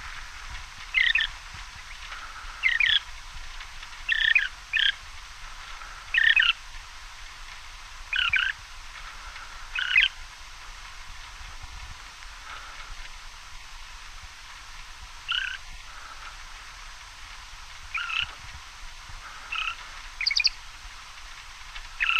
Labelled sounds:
Loggerhead Shrike (Lanius ludovicianus)